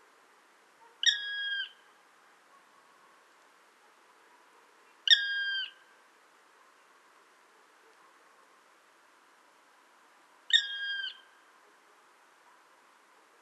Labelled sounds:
Black Woodpecker (Dryocopus martius)
- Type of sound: song